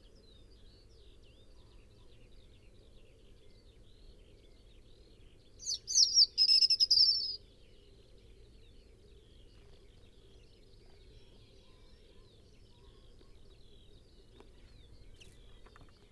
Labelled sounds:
European Robin (Erithacus rubecula)
- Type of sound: song